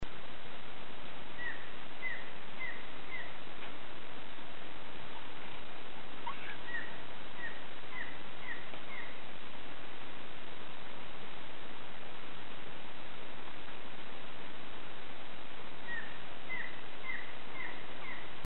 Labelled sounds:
Uniform Antshrike (Thamnophilus unicolor)
- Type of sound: song
- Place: Parque Natural Chicaque, Colombia
- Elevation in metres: 2100
- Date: 2008-10-10 07:00